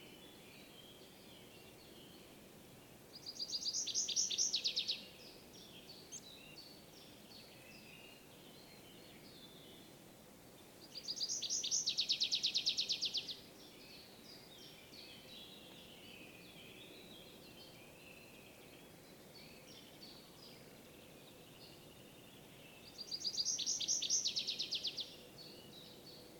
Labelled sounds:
Tree Pipit (Anthus trivialis)
- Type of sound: song